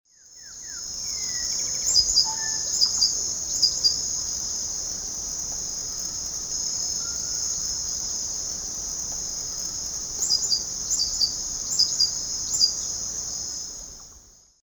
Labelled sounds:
Olive-spotted Hummingbird (Talaphorus chlorocercus)
- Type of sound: call
- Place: Orellana: river island at Añangu, Ecuador
- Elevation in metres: 220